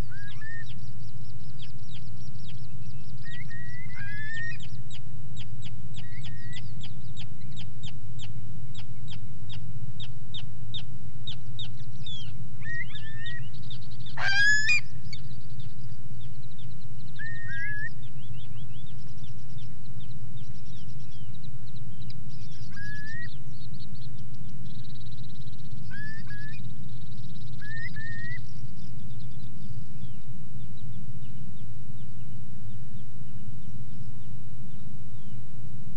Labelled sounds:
Eurasian Curlew (Numenius arquata)
- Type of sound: flight call